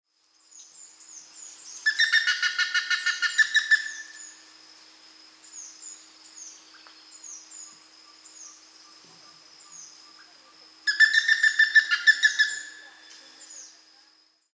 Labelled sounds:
Plumbeous Ibis (Theristicus caerulescens)
- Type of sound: song
- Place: Reserva El Bagual, Formosa, Argentina